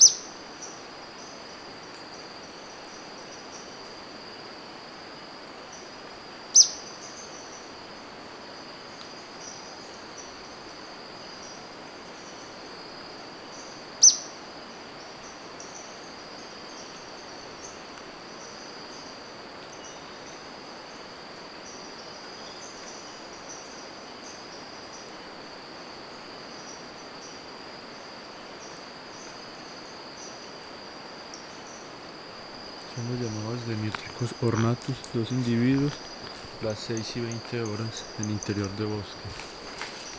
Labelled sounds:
Ornate Flycatcher (Myiotriccus ornatus)
- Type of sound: song